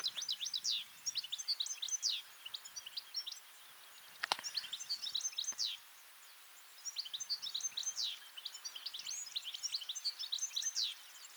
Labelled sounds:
European Goldfinch (Carduelis carduelis)
- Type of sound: song
- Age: adult
- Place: Boujan-sur-Libron, Hérault, Occitanie, France
- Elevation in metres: 70
- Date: 2020-05-12 10:00